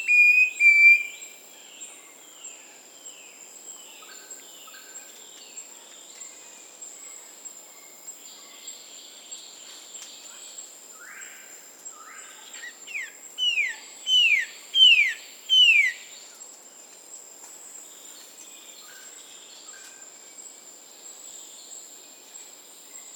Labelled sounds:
Short-tailed Babbler (Pellorneum malaccense)
- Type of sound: song